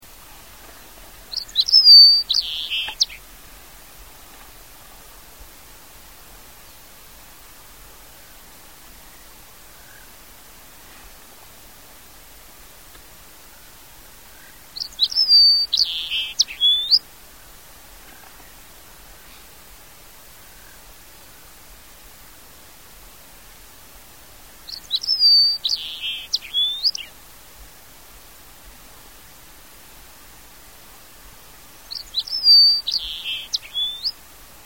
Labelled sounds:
Paramo Pipit (Anthus bogotensis)
- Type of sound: song
- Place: Aguirre - Incachaca; first camp (on the pass), Cochabamba, Bolivia
- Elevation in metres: 3850
- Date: 1994-11-22 6:00
- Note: Sang from a 40 cm tall rock